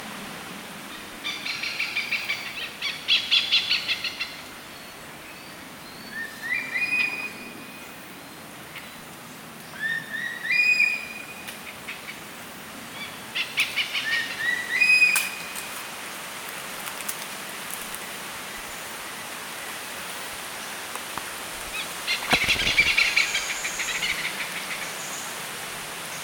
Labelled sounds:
Oriental Pied Hornbill (Anthracoceros albirostris)
- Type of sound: call
- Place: Riau Archipelago (coordinates not specific), Indonesia
- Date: 2019-09-04 07:03